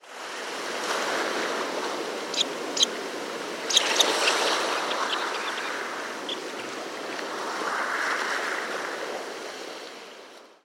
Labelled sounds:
Purple Sandpiper (Calidris maritima)
- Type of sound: call
- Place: Dublin, County Dublin, Ireland
- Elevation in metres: 0
- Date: 2022-01-04 09:30
- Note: Small group feeding on rocky pier